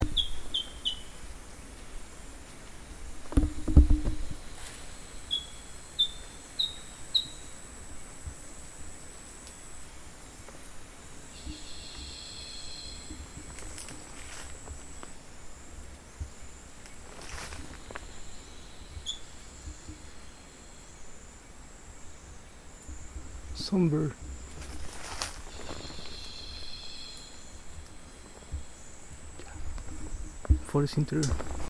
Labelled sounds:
Olive Sunbird (Cyanomitra olivacea)
- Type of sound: song
- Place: Lobeke National Park, forest interior trail to Petite Savanna, Cameroon
- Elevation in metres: 440
- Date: 2019-03-13 10:00
- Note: One male seen and heard on forest interior on understory, in a microhabitat defined by abundance of vines and epiphytes. Recording distance was 5 meters